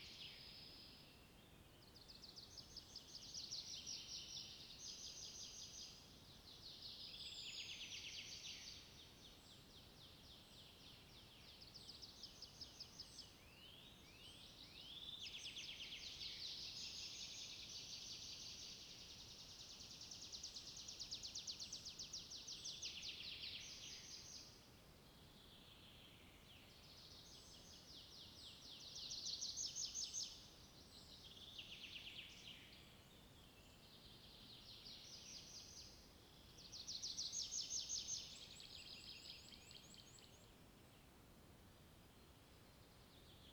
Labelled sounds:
Tree Pipit (Anthus trivialis)
- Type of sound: song